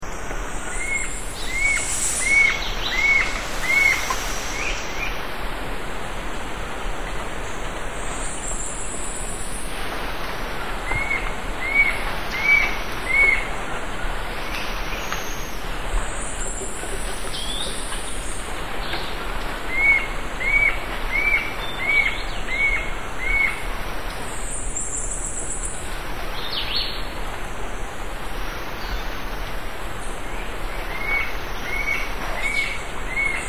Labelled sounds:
Sclater's Antwren (Myrmotherula sclateri)
- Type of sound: call, song
- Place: Pampa de San Lorenzo, Riberalta, Beni, Bolivia
- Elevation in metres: 140
- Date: 1994-04-07 11:00